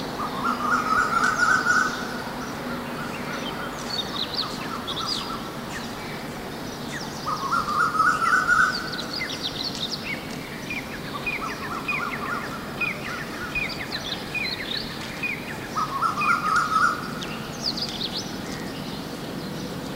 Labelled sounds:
Asian Koel (Eudynamys scolopaceus)
- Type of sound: song